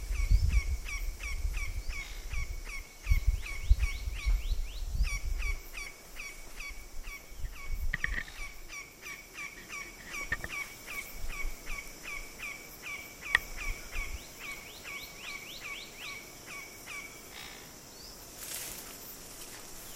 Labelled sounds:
Red-cheeked Parrot (Geoffroyus geoffroyi)
- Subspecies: cyanicollis